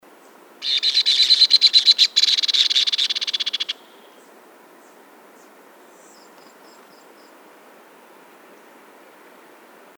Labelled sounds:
Striated Earthcreeper (Geocerthia serrana)
- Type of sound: call
- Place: Runatullo, Junín, Peru
- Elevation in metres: 3850
- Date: 2008-05-03 06:51